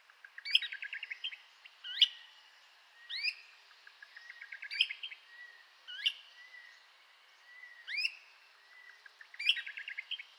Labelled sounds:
Nutting's Flycatcher (Myiarchus nuttingi)
- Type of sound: dawn song